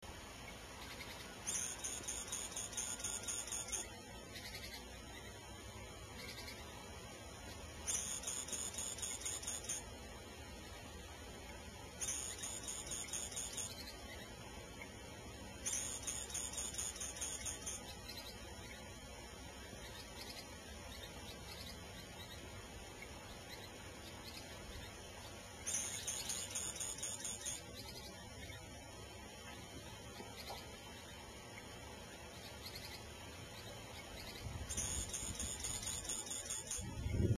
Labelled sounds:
White-throated Hummingbird (Leucochloris albicollis)
- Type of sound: song
- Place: Minas, Uruguay
- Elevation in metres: 00
- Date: 2006-08-12 14:15